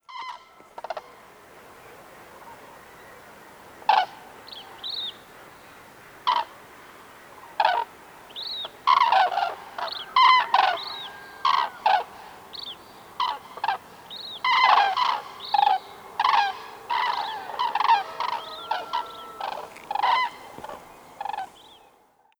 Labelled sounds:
Common Crane (Grus grus)
- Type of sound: flight call
- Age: adult, juvenile
- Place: Mui, Saaremaa Parish, Saare maakond, Estonia
- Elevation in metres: 0
- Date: 2020-08-18 06:00
- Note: Flock of about 20 birds overhead. Adults and juveniles